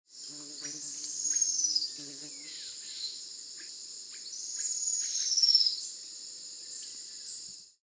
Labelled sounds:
Brown-bellied Stipplethroat (Epinecrophylla gutturalis)